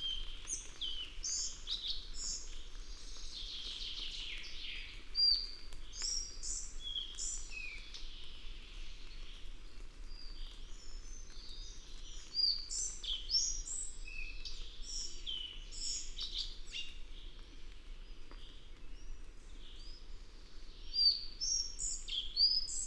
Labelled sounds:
Collared Flycatcher (Ficedula albicollis)